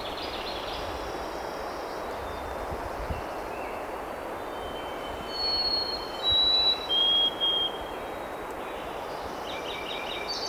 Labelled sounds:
White-throated Sparrow (Zonotrichia albicollis)
- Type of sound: song